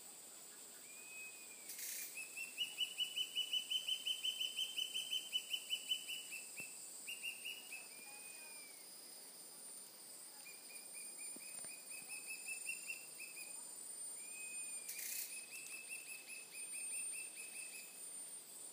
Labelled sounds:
Tiny Hawk (Accipiter superciliosus)
- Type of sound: Fase rufa, song
- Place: Piamonte, Cauca, Colombia
- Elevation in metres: 492
- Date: 2017-02-04 12:30
- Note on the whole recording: Dia soleado en borde de bosque primario, se encontraba posado comiendose un ave pequeña